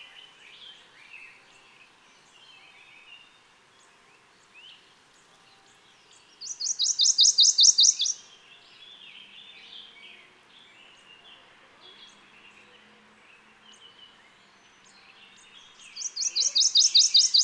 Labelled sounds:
Prothonotary Warbler (Protonotaria citrea)